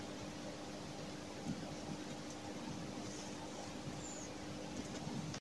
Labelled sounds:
Redwing (Turdus iliacus)
- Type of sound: nocturnal flight call
- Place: Kupina, Općina Oprisavci, Brodsko-posavska županija, Croatia
- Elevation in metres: 80
- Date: 2021-11-09 00:45